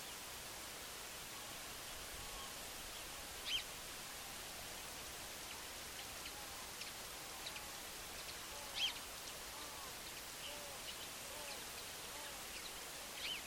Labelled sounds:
Spanish Sparrow (Passer hispaniolensis)
- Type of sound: call